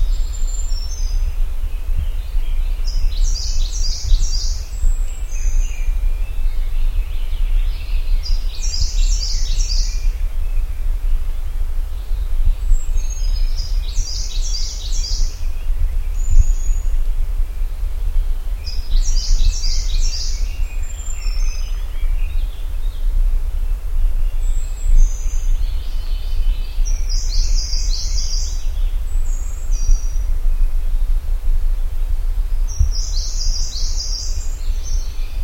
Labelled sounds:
Snowy-browed Flycatcher (Ficedula hyperythra)
- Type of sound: song